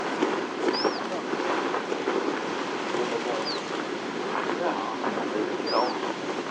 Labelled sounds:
Horned Lark (Eremophila alpestris)
- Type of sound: flight call
- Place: Nabben, Falsterbo, Sweden
- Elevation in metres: 0
- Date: 2021-10-31 08:55